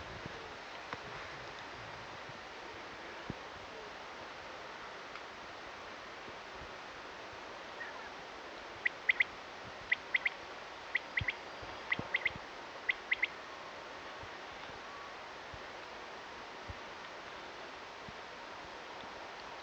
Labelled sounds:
Common Quail (Coturnix coturnix)
- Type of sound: song